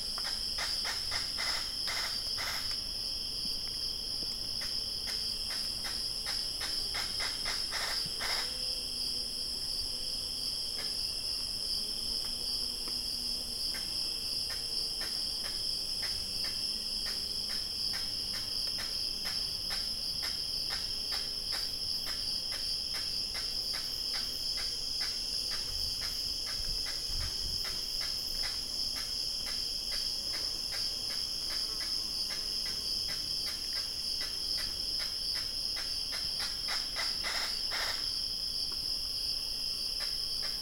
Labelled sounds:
Mount Kupe Bushshrike (Chlorophoneus kupeensis)
- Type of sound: song